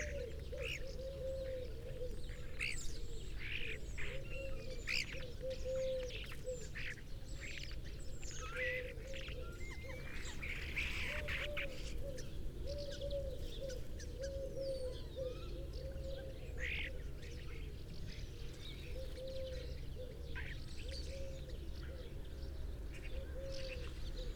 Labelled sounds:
Common Starling (Sturnus vulgaris)
- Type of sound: call